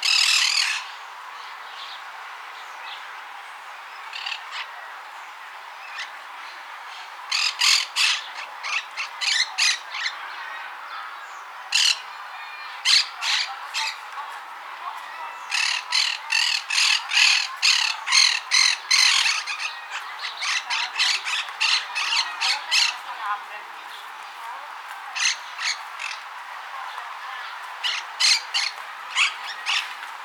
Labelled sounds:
Monk Parakeet (Myiopsitta monachus)
- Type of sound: call